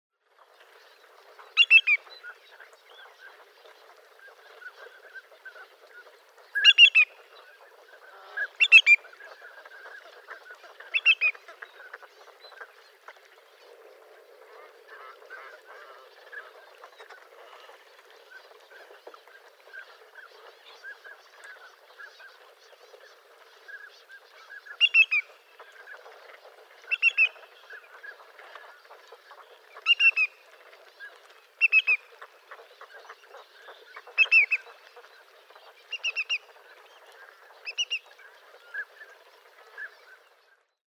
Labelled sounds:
Greater Yellowlegs (Tringa melanoleuca)
- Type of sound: call, flight call
- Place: Black Point Wildlife Drive, Merritt Island NWR, Florida, United States
- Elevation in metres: 0
- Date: 2014-01-01 07:56